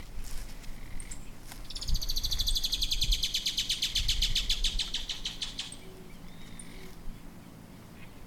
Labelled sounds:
Amazon Kingfisher (Chloroceryle amazona)
- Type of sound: song
- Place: Soldini, Rosario, Santa Fe, Argentina
- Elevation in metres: 40
- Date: 2022-04-17 09:53
- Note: Posado en un árbol sobre el Arroyo Saladillo Perched in the tree above Saladillo river